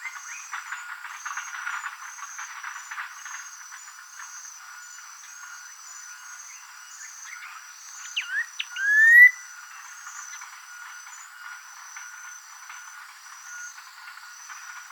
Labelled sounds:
Tanzanian Illadopsis (Illadopsis distans)